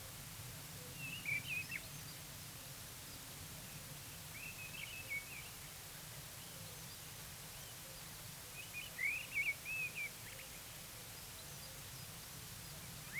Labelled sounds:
Mistle Thrush (Turdus viscivorus)
- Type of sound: song